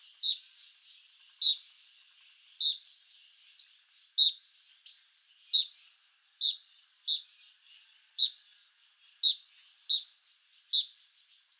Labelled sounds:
Canyon Wren (Catherpes mexicanus)
- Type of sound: call